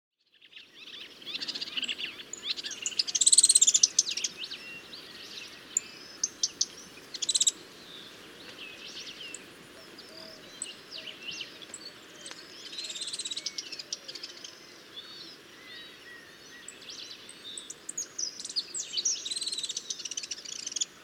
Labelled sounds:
White-crested Tyrannulet (Serpophaga subcristata)
- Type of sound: song
- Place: Taco Pozo, Chaco, Argentina
- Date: 2013-10-22 09:00